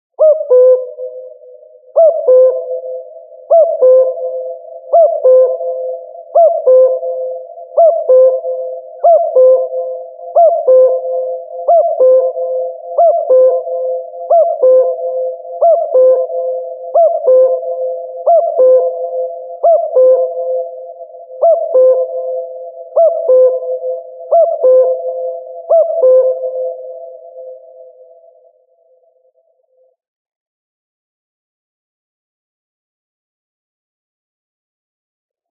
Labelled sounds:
Common Cuckoo (Cuculus canorus)
- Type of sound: song
- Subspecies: canorus
- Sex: male
- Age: adult
- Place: Gmina Giby (near Głęboki Bród), sejneński, Podlaskie, Poland
- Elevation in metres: 130
- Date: 2022-05-11 06:00